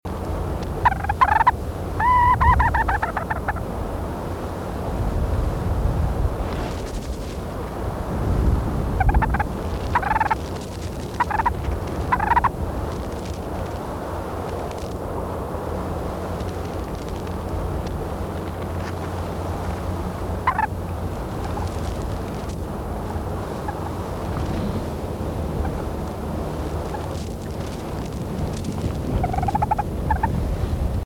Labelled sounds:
White-tailed Ptarmigan (Lagopus leucura)
- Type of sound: Clucking sounds from family group
- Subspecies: altipetens
- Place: Loveland Pass, Summit County, Colorado, United States
- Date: 1985-06-22
- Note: Score for single note